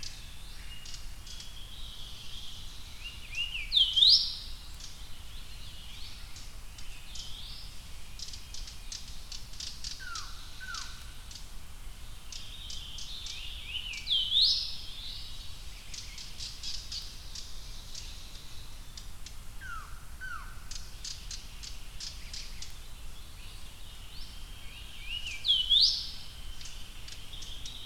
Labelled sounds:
Golden-crowned Warbler (Basileuterus culicivorus)
- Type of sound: song